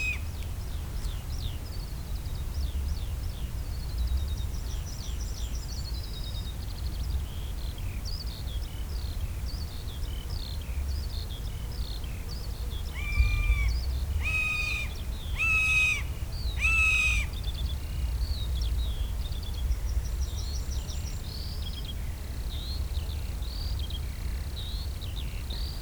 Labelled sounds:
Common Buzzard (Buteo buteo)